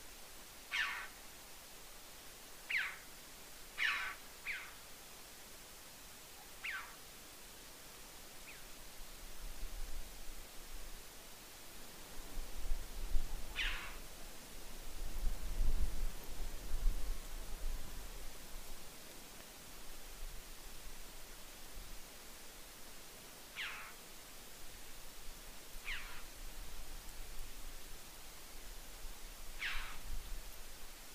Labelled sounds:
Red-billed Chough (Pyrrhocorax pyrrhocorax)
- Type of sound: call